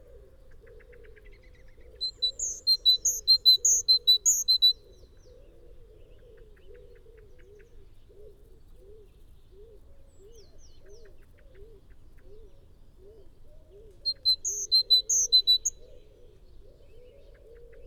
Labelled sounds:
Great Tit (Parus major)
- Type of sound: call